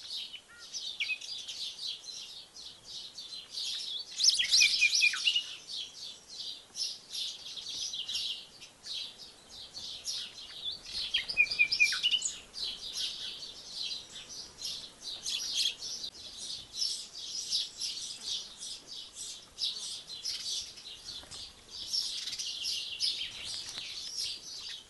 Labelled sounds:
House Sparrow (Passer domesticus)